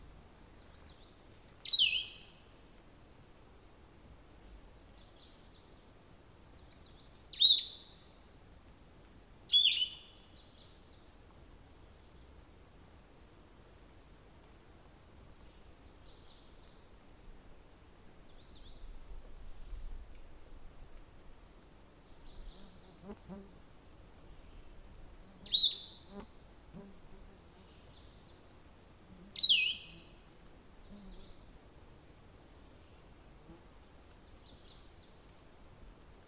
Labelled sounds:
Blue-headed Vireo (Vireo solitarius)
- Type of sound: song